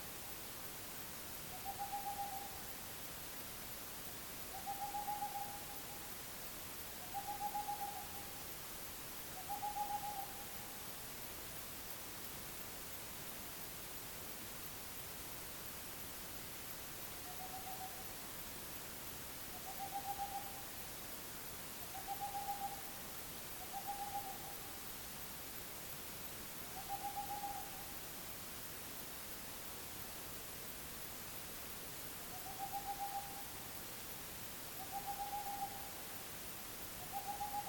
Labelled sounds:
Boreal Owl (Aegolius funereus)